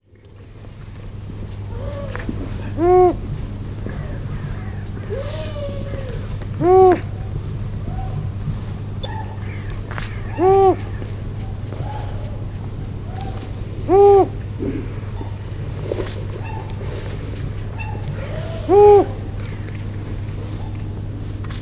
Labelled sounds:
Long-eared Owl (Asio otus)
- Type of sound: song
- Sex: male
- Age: adult
- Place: Porto Tolle (near Santa Giulia), Provincia di Rovigo, Veneto, Italy
- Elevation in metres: 0
- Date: 2020-02-08 17:55